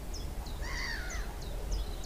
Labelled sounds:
Black-headed Gull (Chroicocephalus ridibundus)
- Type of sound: call
- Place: Poelhuis Boerderijcamping (near Winterswijk Meddo), Winterswijk, Gelderland, Netherlands
- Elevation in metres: 30
- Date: 2022-05-02 20:08